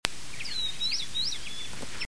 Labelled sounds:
Yellow-breasted Brushfinch (Atlapetes latinuchus)
- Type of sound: song
- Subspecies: yariguierum
- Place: Lepipuerto, Serrania de los Yariguies, Colombia
- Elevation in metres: 2900